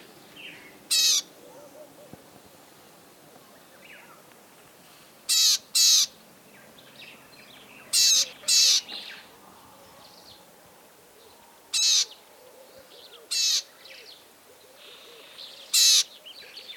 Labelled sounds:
Rattling Cisticola (Cisticola chiniana)
- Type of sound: call
- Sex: male
- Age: adult
- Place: Ditsobotla Local Municipality, Ngaka Modiri Molema, North West, South Africa
- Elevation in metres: 1500
- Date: 2020-08-21 09:00
- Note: Making a single call without the normal rattle